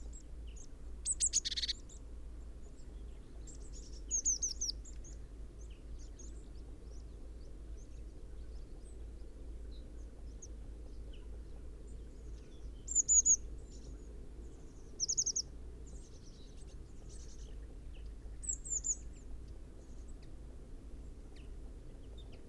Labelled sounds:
Eurasian Blue Tit (Cyanistes caeruleus)
- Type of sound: call